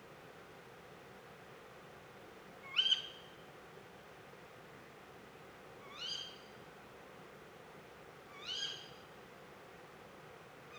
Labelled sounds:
Tawny Owl (Strix aluco)
- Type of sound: call